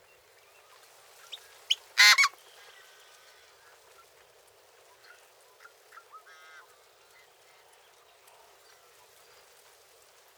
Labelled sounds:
Yellow-headed Blackbird (Xanthocephalus xanthocephalus)
- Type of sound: song